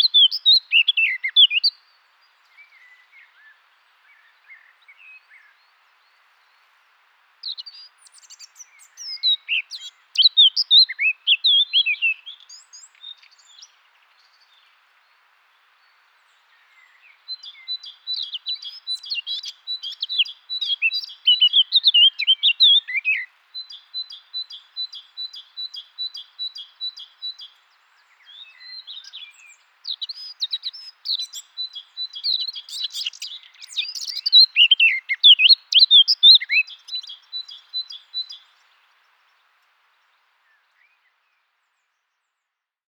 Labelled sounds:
Eurasian Blackcap (Sylvia atricapilla)
- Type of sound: song